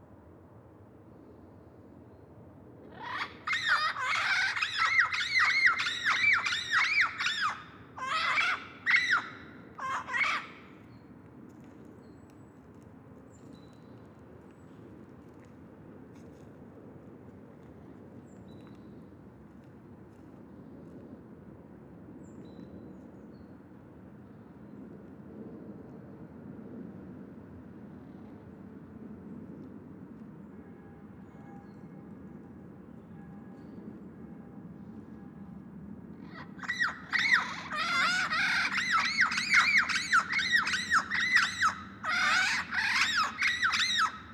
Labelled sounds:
Yellow-headed Amazon (Amazona oratrix)
- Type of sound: call